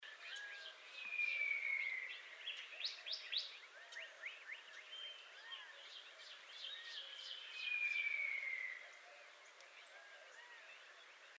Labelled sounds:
Montezuma Quail (Cyrtonyx montezumae)
- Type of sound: call
- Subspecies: mearnsi
- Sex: male
- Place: Portal, Arizona, United States
- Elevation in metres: 1400
- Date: 2015-05-13 05:35